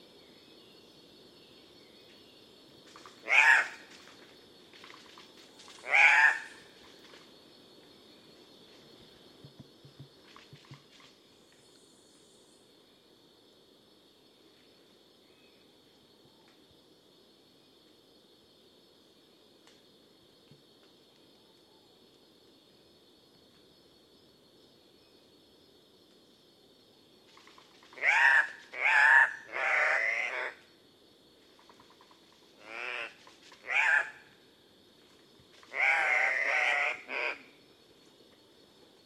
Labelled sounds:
Andean Cock-of-the-rock (Rupicola peruvianus)
- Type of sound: call
- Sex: male
- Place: Affluentes, Peru
- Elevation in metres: 1500
- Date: 2015-06-21 08:30
- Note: Male displaying at lek